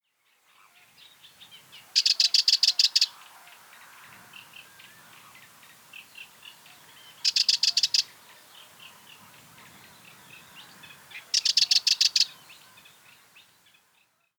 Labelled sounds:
Sardinian Warbler (Curruca melanocephala)
- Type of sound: alarm call
- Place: Saintes-Maries-de-la-Mer, Bouches-du-Rhône, Provence-Alpes-Côte d'Azur, France
- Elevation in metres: 0
- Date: 2020-06-03 09:00